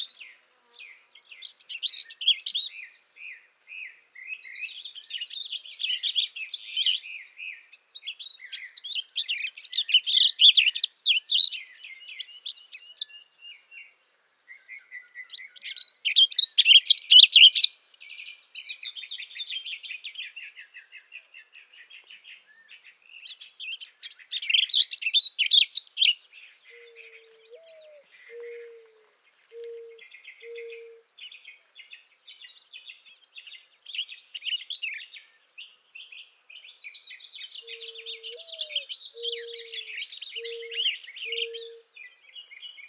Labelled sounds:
Warbling Vireo (Vireo gilvus)
- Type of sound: song